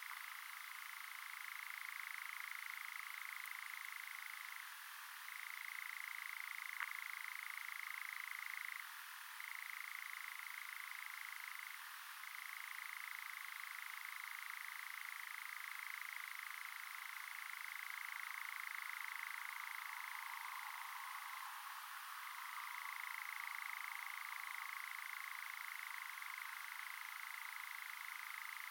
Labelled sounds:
European Nightjar (Caprimulgus europaeus)
- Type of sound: song